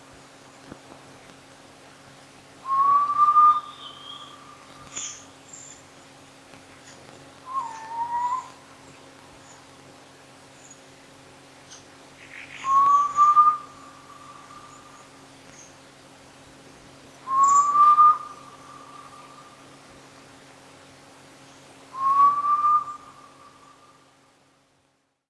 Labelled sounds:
Hill Partridge (Arborophila torqueola)
- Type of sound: song